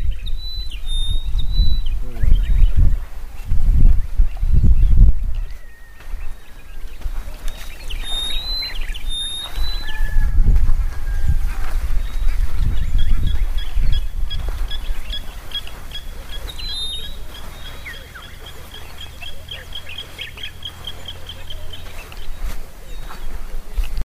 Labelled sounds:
Rosy-patched Bushshrike (Telophorus cruentus)